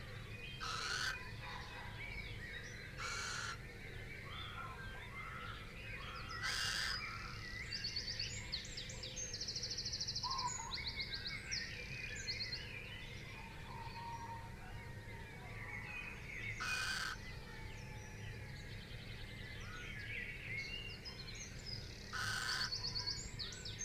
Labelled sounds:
Little Owl (Athene noctua)
- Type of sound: call